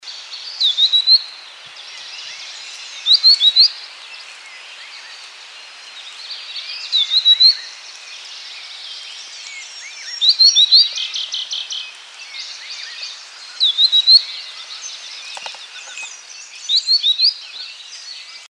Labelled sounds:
Grey-headed Canary-flycatcher (Culicicapa ceylonensis)
- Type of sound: song
- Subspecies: calochrysea
- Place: Wawu Shan (entrance road), Sichuan, China
- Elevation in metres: 1850
- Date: 2006-04-30 07:00